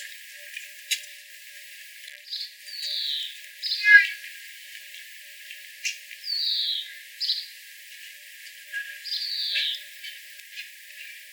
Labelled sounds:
European Greenfinch (Chloris chloris)
- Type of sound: song